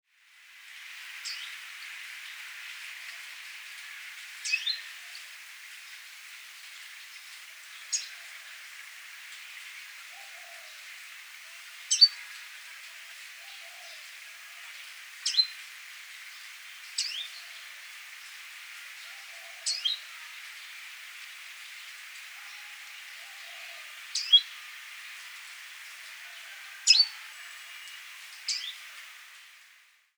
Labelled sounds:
Pallas's Leaf Warbler (Phylloscopus proregulus)
- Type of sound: call
- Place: Tianlin Community, Shanghai, China
- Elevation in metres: 10
- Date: 2021-11-25 09:30